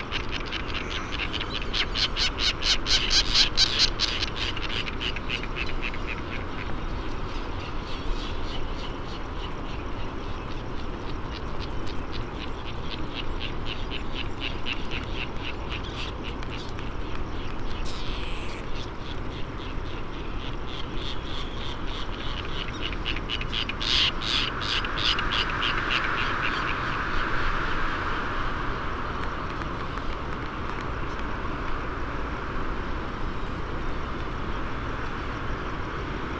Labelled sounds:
White Tern (Gygis alba)
- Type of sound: call